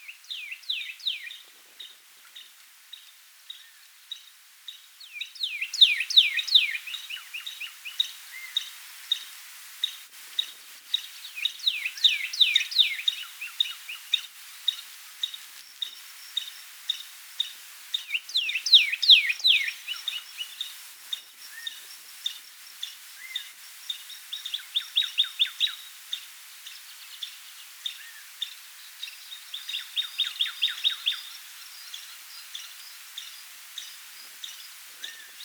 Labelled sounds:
Pyrrhuloxia (Cardinalis sinuatus)
- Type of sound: song